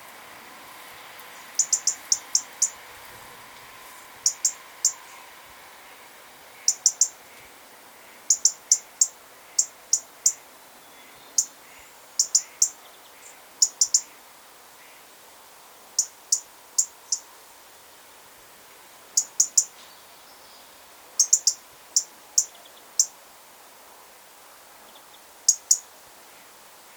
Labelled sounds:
European Robin (Erithacus rubecula)
- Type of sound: alarm call